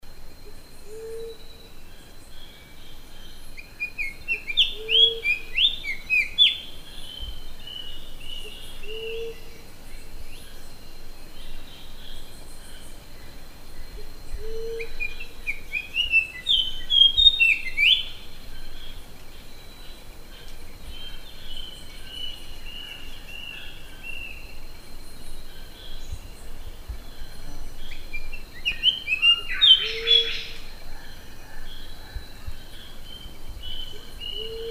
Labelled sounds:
Brown Fantail (Rhipidura drownei)
- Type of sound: song
- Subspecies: ocularis
- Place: Chupukama Ridge Guadalcanal 1400m, Solomon Islands
- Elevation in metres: 1400
- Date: 2015-09-17 06:35